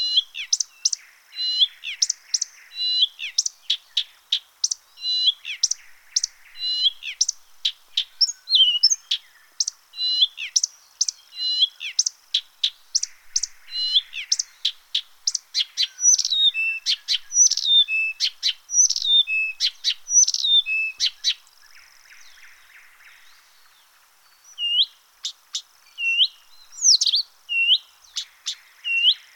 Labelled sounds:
Blyth's Reed Warbler (Acrocephalus dumetorum)